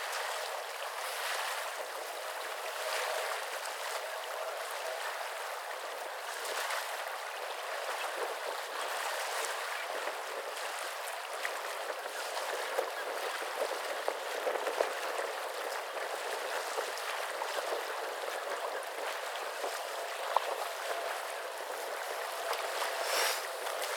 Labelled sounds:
Canvasback (Aythya valisineria)
- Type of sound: song